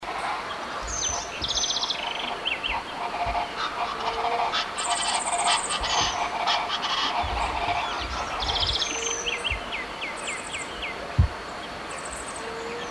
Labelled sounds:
Colombian Chachalaca (Ortalis columbiana)
- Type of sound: song
- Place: PNN Cueva de los Guácharos, Acevedo, Huila, Colombia
- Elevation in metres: 2000
- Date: 2013-11-02 20:00